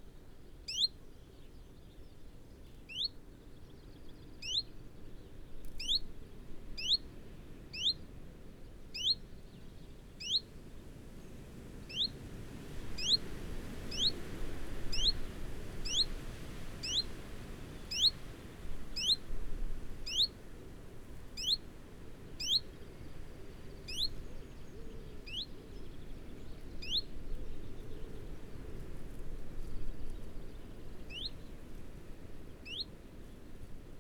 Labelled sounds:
Common Chiffchaff (Phylloscopus collybita)
- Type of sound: call